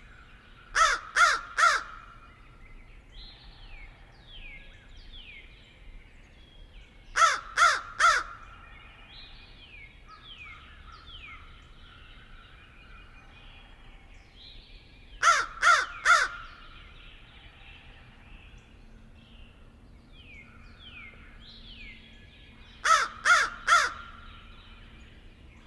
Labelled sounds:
American Crow (Corvus brachyrhynchos)
- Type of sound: call